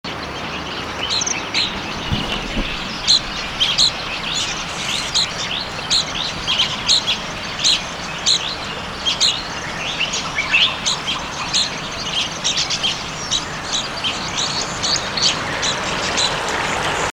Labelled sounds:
Bronze Mannikin (Spermestes cucullata)
- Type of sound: call
- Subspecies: cucullata
- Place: Parc national de Bamako, Mali
- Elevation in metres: 360
- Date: 2015-10-10 08:07